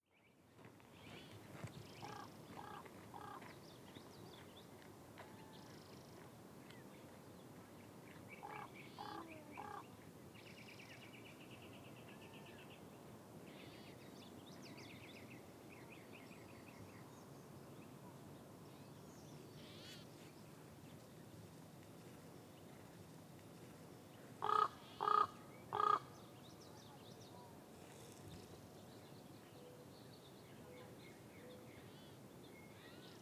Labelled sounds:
Northern Raven (Corvus corax)
- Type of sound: call
- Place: Rancho Palos Verdes, California, Portuguese Bend Reserve, United States
- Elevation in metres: 280
- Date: 2018-04-28 7:11